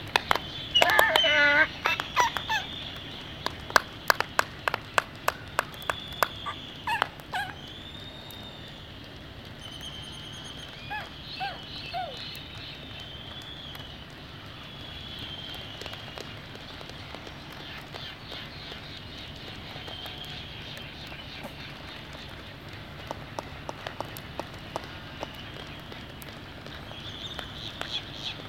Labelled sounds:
Laysan Albatross (Phoebastria immutabilis)